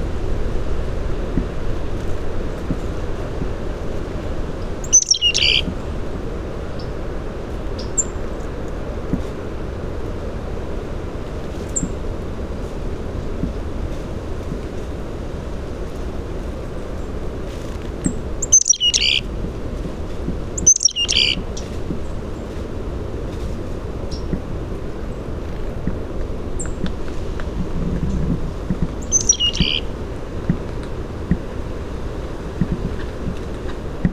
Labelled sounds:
Carolina Chickadee (Poecile carolinensis)